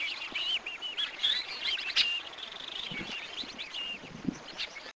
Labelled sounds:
Black-bellied Whistling Duck (Dendrocygna autumnalis)
- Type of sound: song
- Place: Llanos - Hato El Cedral, Venezuela
- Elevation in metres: 50